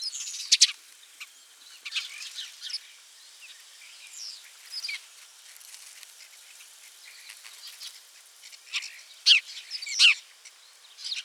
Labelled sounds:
Eurasian Tree Sparrow (Passer montanus)